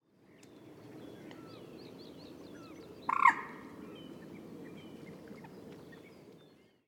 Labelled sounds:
Common Moorhen (Gallinula chloropus)
- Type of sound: call
- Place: Stockholm, Stockholm, Stockholms län, Sweden
- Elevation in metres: 20
- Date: 2022-04-16 08:30